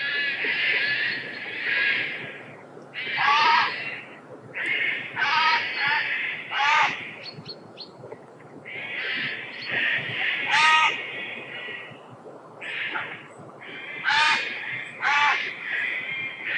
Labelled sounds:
Eurasian Jay (Garrulus glandarius)
- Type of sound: alarm call